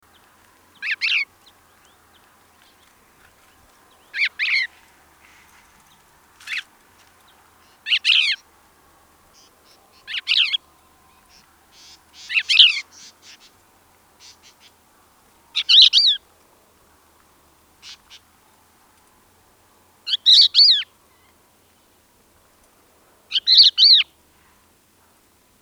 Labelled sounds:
Thekla's Lark (Galerida theklae)
- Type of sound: song
- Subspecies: huei
- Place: Sanetti Plateau, Ethiopia
- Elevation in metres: 4000
- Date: 2014-12-31 07:40
- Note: natural vocalization; simple songs (or calls?) from a bird on the ground just above treeline on fairly brushy grasslands with lots of rocks